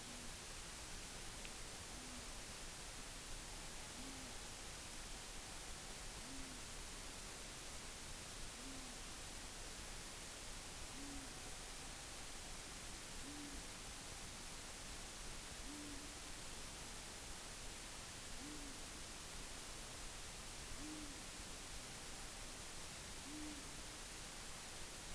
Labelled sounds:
Long-eared Owl (Asio otus)
- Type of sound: song
- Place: Nanchez, Jura, Bourgogne-Franche-Comté, France
- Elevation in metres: 1000
- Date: 2021-03-25 23:00